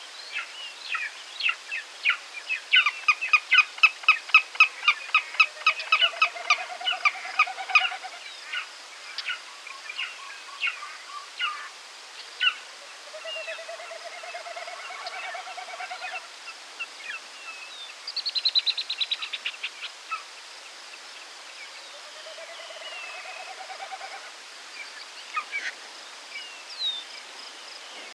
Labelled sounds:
Golden Eagle (Aquila chrysaetos)
- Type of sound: call